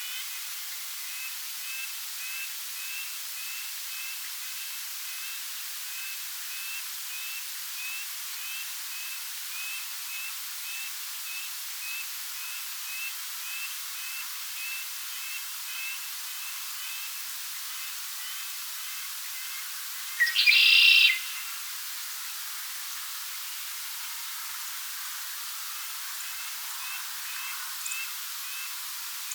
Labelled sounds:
Red-breasted Nuthatch (Sitta canadensis)
- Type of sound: call